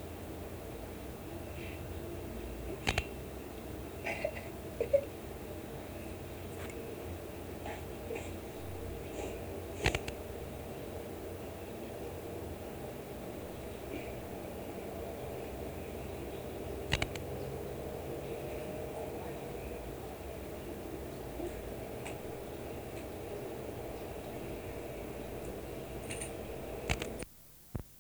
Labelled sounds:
Poecilimon bilgeri
- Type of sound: calling song